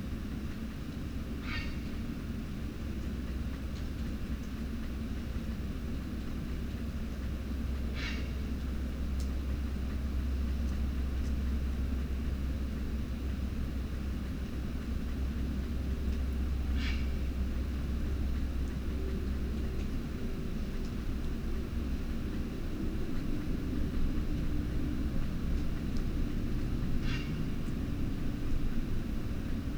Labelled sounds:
Purple Heron (Ardea purpurea)
- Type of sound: nocturnal flight call
- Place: Elorrio, Bizkaia., Spain
- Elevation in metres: 240
- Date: 2023-08-30 03:06